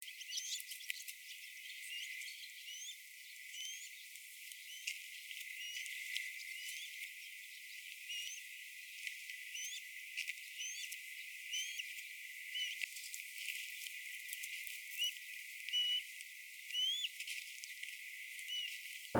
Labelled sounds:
Steppe Eagle (Aquila nipalensis)
- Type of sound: begging call
- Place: Karaulbazar District, Bukhara Province, Uzbekistan
- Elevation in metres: 220
- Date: 2014-05-08 18:30